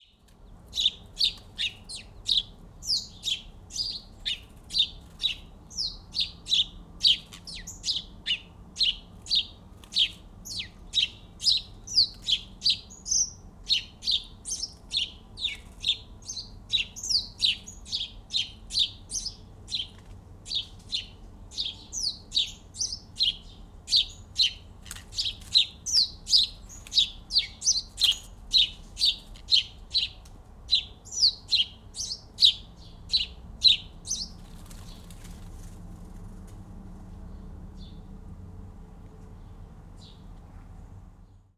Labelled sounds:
House Sparrow (Passer domesticus)
- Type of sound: call
- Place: Toronto, Toronto Division, Ontario, Canada
- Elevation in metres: 120
- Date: 2020-10-03 08:00